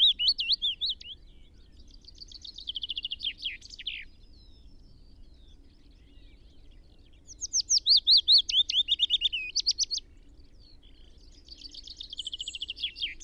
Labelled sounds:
Willow Warbler (Phylloscopus trochilus)
- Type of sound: song